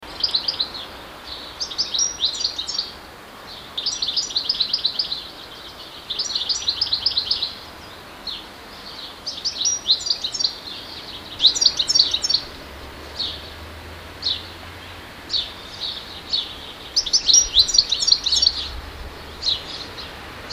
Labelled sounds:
European Goldfinch (Carduelis carduelis)
- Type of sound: song
- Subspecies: carduelis
- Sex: female
- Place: Parentis-en-Born, Landes forest, Aquitaine, France
- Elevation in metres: 40
- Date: 2013-04-17 10:00
- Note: Not modified recording. Bird singing perched on wire while preening. Female in breeding plumage